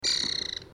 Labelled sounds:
Belted Kingfisher (Megaceryle alcyon)
- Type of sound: call
- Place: Brady, McCulloch County, Texas, United States
- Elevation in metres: 550
- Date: 2015-11-02 07:30
- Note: Bird seen on snap over open water. Another BEKI flew in and this one vocalized repeatedly while the other was mute